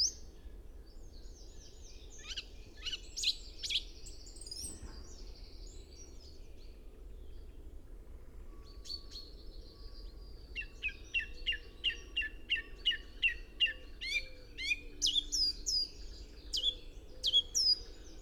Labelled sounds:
Song Thrush (Turdus philomelos)
- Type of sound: song